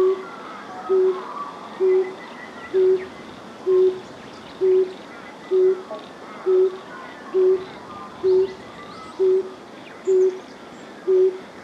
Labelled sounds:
Brush Bronzewing (Phaps elegans)
- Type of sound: song